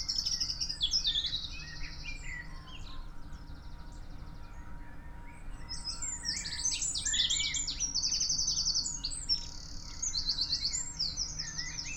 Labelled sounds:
Eurasian Wren (Troglodytes troglodytes)
- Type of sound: song